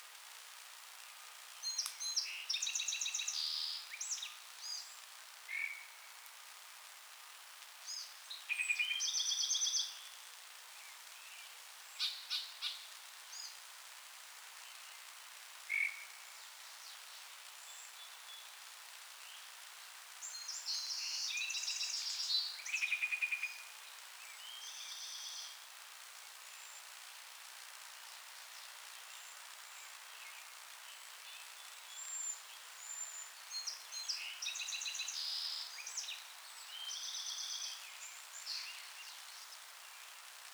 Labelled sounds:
Yellow-breasted Chat (Icteria virens)
- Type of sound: song
- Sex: male
- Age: adult
- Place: NE Sundial Rd, Company Lake, Troutdale, Multnomah County, Oregon, United States
- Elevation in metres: 0
- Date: 2022-07-09 08:54